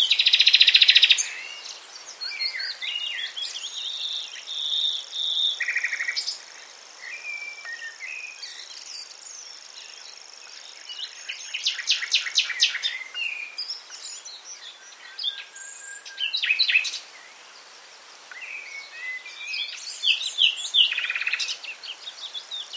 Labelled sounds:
Common Nightingale (Luscinia megarhynchos)
- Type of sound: song